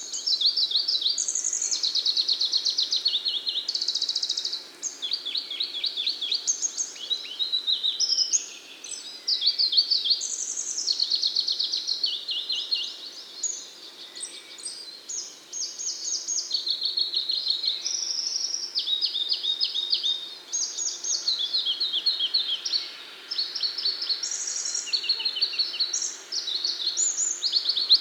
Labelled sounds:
Pallas's Leaf Warbler (Phylloscopus proregulus)